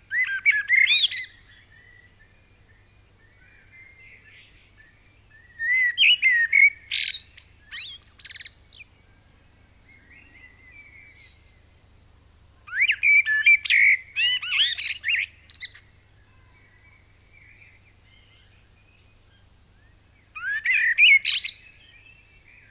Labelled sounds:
Common Blackbird (Turdus merula)